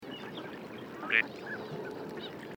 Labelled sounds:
Gadwall (Mareca strepera)
- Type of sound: call
- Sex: male
- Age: adult
- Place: Colusa NWR, Colusa County, California, United States
- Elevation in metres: 10
- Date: 2023-02-10 13:19